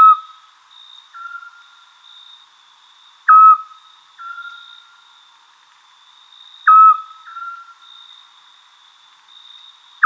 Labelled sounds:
Eurasian Scops Owl (Otus scops)
- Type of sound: song